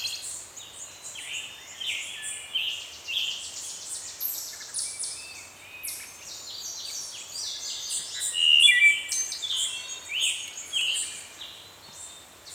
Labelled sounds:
Scarlet Tanager (Piranga olivacea)
- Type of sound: song